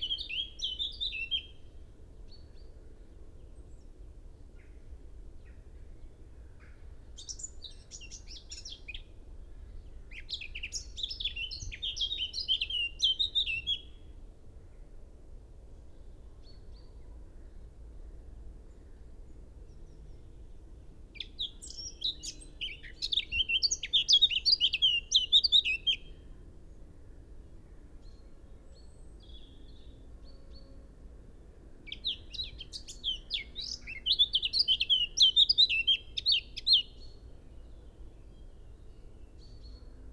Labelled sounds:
Eurasian Blackcap (Sylvia atricapilla)
- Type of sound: song